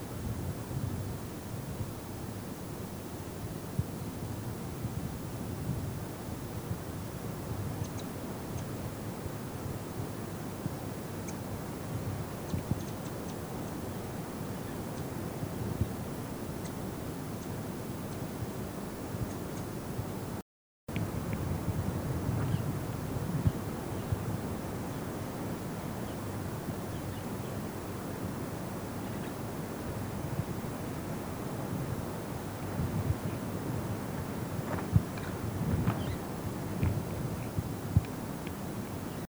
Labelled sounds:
Raimondi's Yellow Finch (Sicalis raimondii)
- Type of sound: call